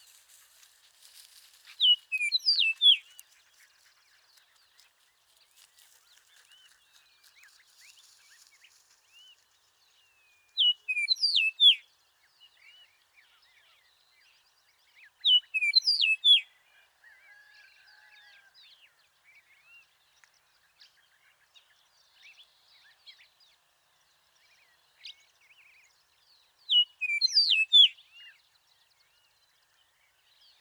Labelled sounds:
Eastern Meadowlark (Sturnella magna)
- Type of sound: song